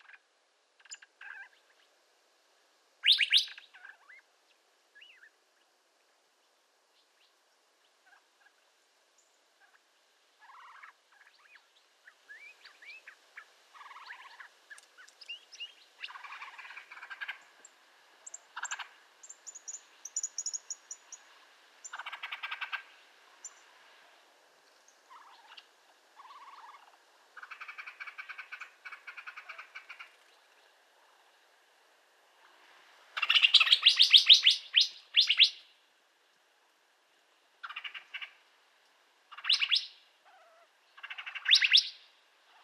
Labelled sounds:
Curve-billed Thrasher (Toxostoma curvirostre)
- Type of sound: dawn calling